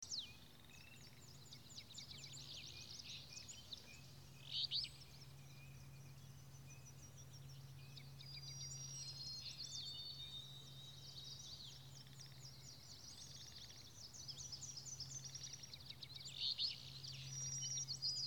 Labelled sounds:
Alder Flycatcher (Empidonax alnorum)
- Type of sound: song
- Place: Owl Ave., Sax Zim Bog, St. Louis County, Minnesota, United States
- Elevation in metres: 400
- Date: 2014-06-05 08:00
- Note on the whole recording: Raw recording. Bird singing from brushy area near road at a distance of 50 feet. Weather - clear and cool, no wind